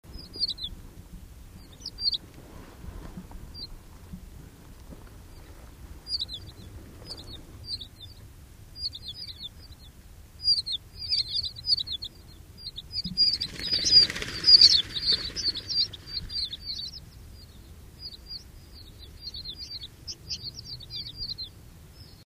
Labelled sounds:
Horned Lark (Eremophila alpestris)
- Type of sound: call
- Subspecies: penicillata
- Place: Uludag, Turkey
- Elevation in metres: 2100
- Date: 2008-09-30 15:30
- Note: calls of a small flock foraging on ground and flying away